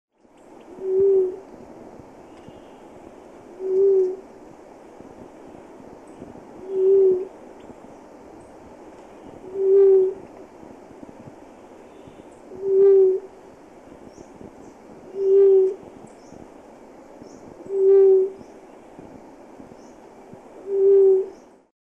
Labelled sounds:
Lined Quail-Dove (Zentrygon linearis)
- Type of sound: song
- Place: Yacambu NP, Lara, Venezuela
- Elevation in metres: 1300
- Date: 1997-03-08 09:00
- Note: ID certainty 90%. (Archiv. tape 54 side A track 22 seq. A)